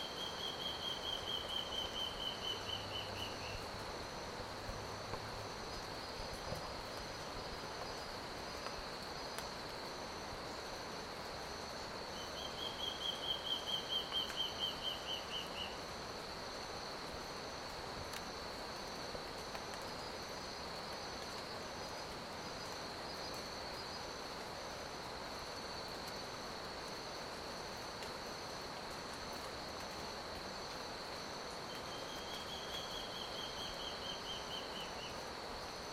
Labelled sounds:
Black-faced Antbird (Myrmoborus myotherinus)
- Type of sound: song